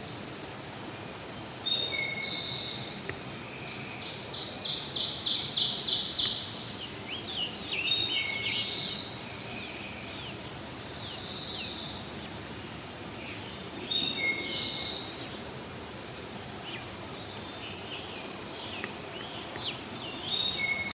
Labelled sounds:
Black-and-white Warbler (Mniotilta varia)
- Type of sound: song